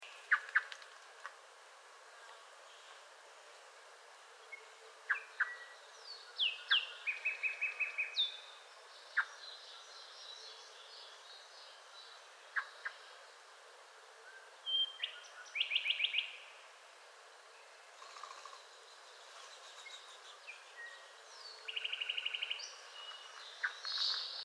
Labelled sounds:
Rufous-backed Thrush (Turdus rufopalliatus)
- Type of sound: call
- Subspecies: rufopalliatus
- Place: Cañón Cieneguilla, Alamos, Sonora, MX, Mexico
- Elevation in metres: 400
- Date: 2019-07-25 09:17
- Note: chuk calls; a.k.a. T. r. grisior